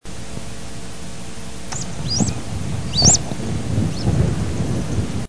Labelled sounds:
Brazilian Teal (Amazonetta brasiliensis)
- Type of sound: flight call
- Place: Caucaia, State of Ceará, Brazil
- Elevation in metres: 10
- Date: 2006-05-30 18:10